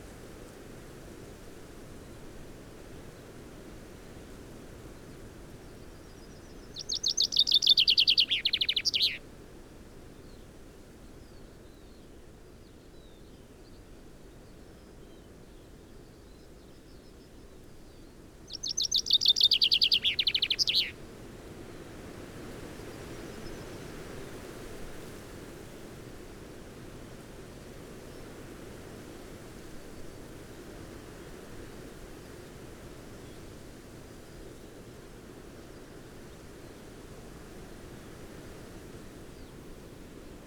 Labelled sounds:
Common Chaffinch (Fringilla coelebs)
- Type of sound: song